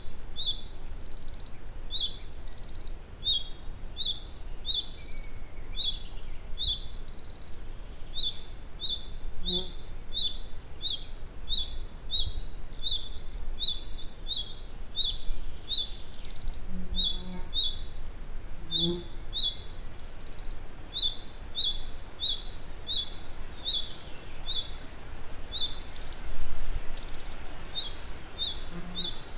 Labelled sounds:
Red-breasted Flycatcher (Ficedula parva)
- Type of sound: alarm call
- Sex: female
- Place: Gmina Komańcza, sanocki, Województwo podkarpackie, Poland
- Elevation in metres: 550
- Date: 2018-06-27 14:30
- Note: beech forest on slope, mainly female with food